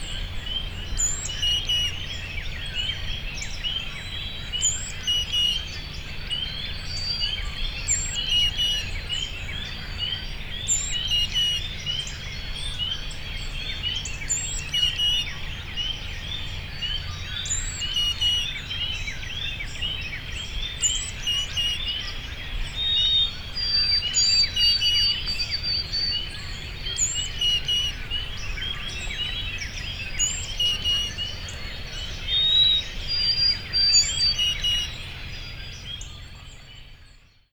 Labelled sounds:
Carolina Chickadee (Poecile carolinensis)